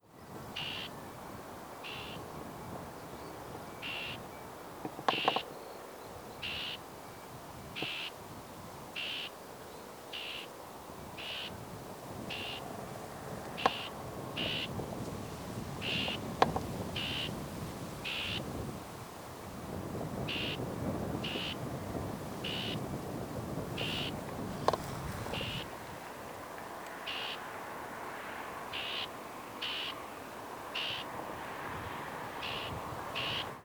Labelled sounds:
Common Whitethroat (Curruca communis)
- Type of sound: call
- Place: Asse, Vlaams-Brabant, Vlaanderen, Belgium
- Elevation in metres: 60
- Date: 2020-05-30 09:52
- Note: Editing: amplify +10db calling close to nest site